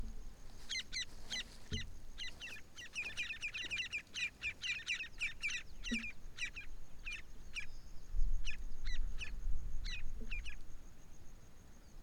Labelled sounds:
Campo Flicker (Colaptes campestris)
- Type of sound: call
- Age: adult
- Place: Ubajay, Departamento Colón, Entre Ríos, Argentina
- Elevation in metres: 30
- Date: 2020-12-23 18:00